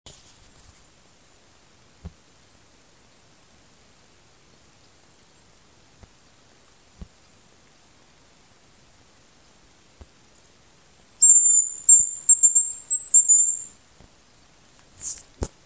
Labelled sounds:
Hazel Grouse (Tetrastes bonasia)
- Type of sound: song
- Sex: male
- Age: adult
- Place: Sauris, Province of Udine, Friuli-Venezia Giulia, Italy
- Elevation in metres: 1800
- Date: 2023-09-20 13:00